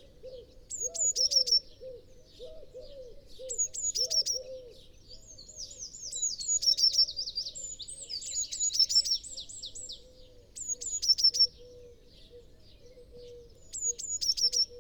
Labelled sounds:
Eurasian Blue Tit (Cyanistes caeruleus)
- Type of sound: call